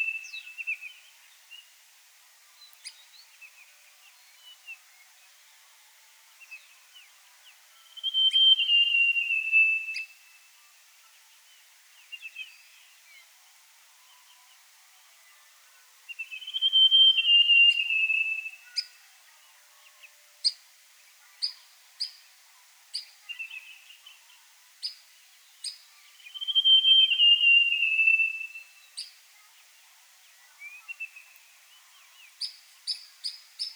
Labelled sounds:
Grey-capped Pygmy Woodpecker (Yungipicus canicapillus)
- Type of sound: call